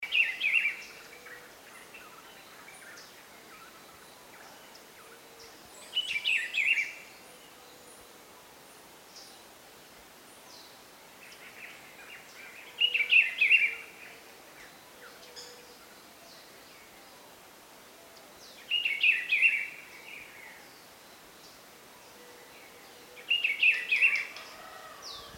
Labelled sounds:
Rufous-browed Peppershrike (Cyclarhis gujanensis)
- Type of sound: song
- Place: El Congo, Chinandega, Nicaragua
- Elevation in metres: 70
- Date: 2015-10-08 06:00